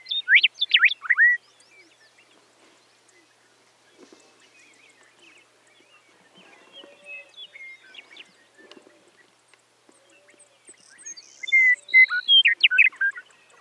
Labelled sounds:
Western Meadowlark (Sturnella neglecta)
- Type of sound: song